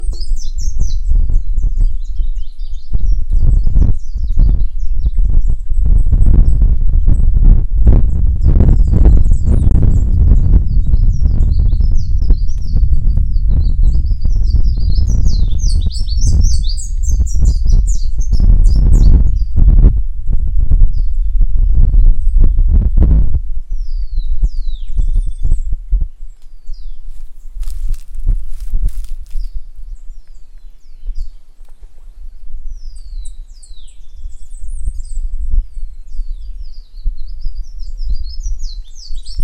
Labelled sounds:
Golden-fronted Whitestart (Myioborus ornatus)
- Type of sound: song
- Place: Santa Rosa de Osos, Antioquia, Colombia
- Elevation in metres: 2700
- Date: 2016-04-12 08:00